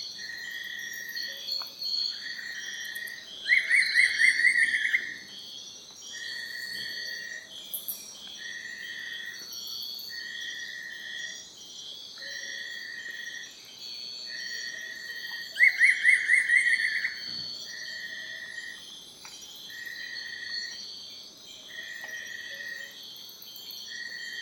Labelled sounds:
Amazonian Barred Woodcreeper (Dendrocolaptes certhia)
- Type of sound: dawn song